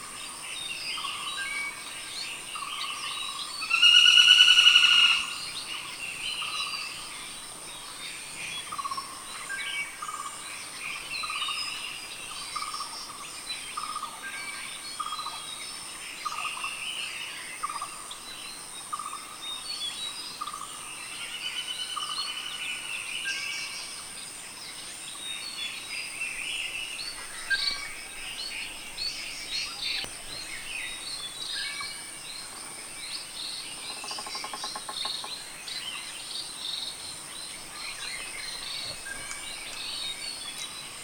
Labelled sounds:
Rufous Woodpecker (Micropternus brachyurus)